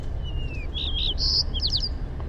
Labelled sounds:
White-crowned Sparrow (Zonotrichia leucophrys)
- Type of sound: song
- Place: parque de la amistad, Tijuana, Baja California, Mexico
- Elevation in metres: 140
- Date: 2016-10-23 12:00